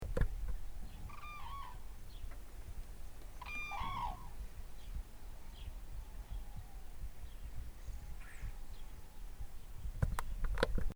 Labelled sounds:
Common Crane (Grus grus)
- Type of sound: call
- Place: Crossroads (near Quendale), Shetland Islands, Scotland, United Kingdom
- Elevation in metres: 30
- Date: 2019-09-01 19:30
- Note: Calls from two birds roosting by loch